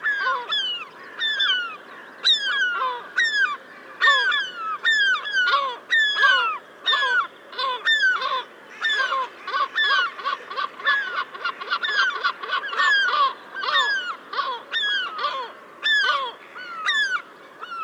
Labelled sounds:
European Herring Gull (Larus argentatus)
- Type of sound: call